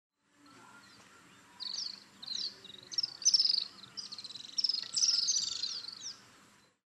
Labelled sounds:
Little Swift (Apus affinis)
- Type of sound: call
- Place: Mkhuze Game Reserve, Kwazulu-Natal, South Africa
- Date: 2014-11-03 16:00